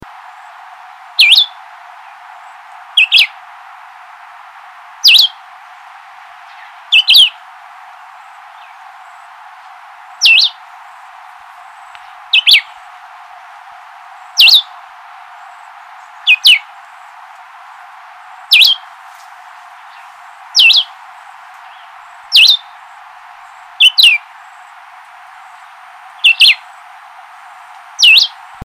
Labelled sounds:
Noronha Vireo (Vireo gracilirostris)
- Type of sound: song
- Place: Arquipelago de Fernando de Noronha, Pernambuco, Brazil
- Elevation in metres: 70
- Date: 2013-06-30 10:30